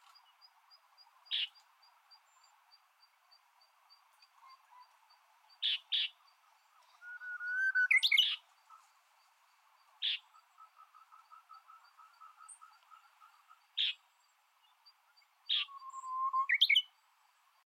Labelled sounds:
Manchurian Bush Warbler (Horornis canturians)
- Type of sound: song